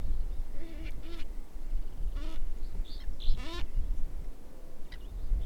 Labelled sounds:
White-faced Ibis (Plegadis chihi)
- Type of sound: call
- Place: Victoria, Entre Ríos, Argentina
- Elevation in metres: 10
- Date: 2022-09-21 11:42
- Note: Vocalización utilizada al desplazarse entre la vegetación acuática de la laguna El Embudo en las islas en frente de Rosario Vocalization used when moving among the aquatic vegetation of Lake Embudo on the islands in front of Rosario